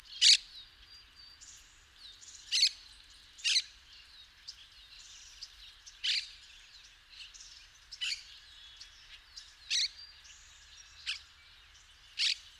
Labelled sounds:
Monk Parakeet (Myiopsitta monachus)
- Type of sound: flight call
- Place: Iztapalapa (near Ciudad de México), Ciudad de México, Mexico
- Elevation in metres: 2200
- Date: 2020-10-28 09:00
- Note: wiltronics monoamplified Tascam DR05 Audacit normalized -10db, aufilter